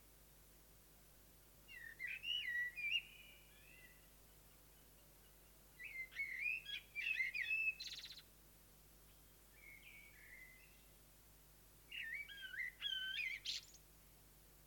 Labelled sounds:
Common Blackbird (Turdus merula)
- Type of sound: dawn song